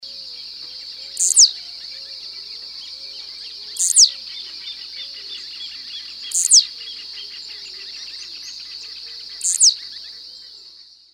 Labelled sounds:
Blue-black Grassquit (Volatinia jacarina)
- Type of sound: song
- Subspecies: jacarina
- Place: Cunha. Sítio Paraitinga, Brazil
- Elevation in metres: 780
- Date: 2002-12-31 06:56